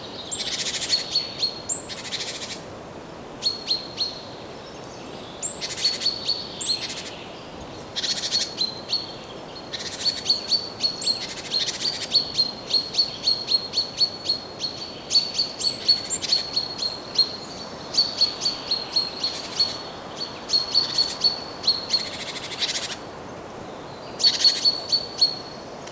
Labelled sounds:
Great Tit (Parus major)
- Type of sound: call
- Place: Tõlliste, Valga Rural Municipality, Valga County, Estonia
- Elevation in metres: 70
- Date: 2024-04-01 15:00